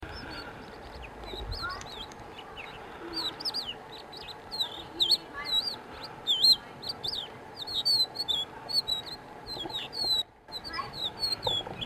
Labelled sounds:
Crested Lark (Galerida cristata)
- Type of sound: song
- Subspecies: meridionalis
- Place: Santorini (near Oía), Southern Aegean, Decentralized Administration of the Aegean, Greece
- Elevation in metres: 120
- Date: 2019-02-22 16:00
- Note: There were Crested Larks, Black Redstart and Blue Rock Thrush in this area of rocky fields but I didn't see the bird making this call